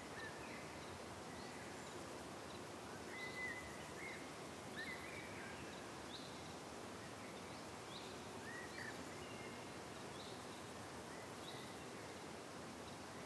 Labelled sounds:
Common Chiffchaff (Phylloscopus collybita)